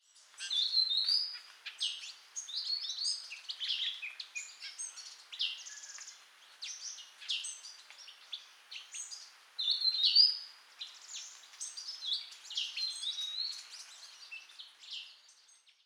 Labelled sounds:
Grey-headed Canary-flycatcher (Culicicapa ceylonensis)
- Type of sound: song
- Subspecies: calochrysea
- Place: Phou Phanang (SW slope), Vientiane Prefecture, Laos
- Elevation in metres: 300
- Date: 2022-11-06 06:50